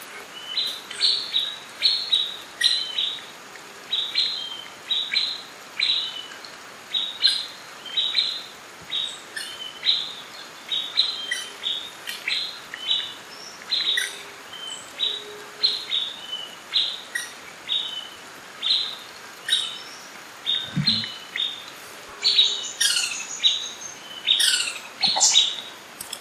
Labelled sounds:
Olivaceous Woodcreeper (Sittasomus griseicapillus)
- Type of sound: call
- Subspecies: reiseri
- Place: Silvânia, Goiás, Floresta Nacional de Silvânia., Brazil
- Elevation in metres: 950
- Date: 2022-03-11 9:55